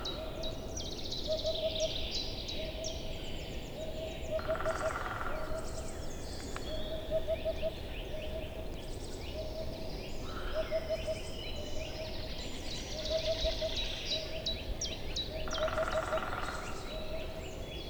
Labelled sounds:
Eurasian Hoopoe (Upupa epops)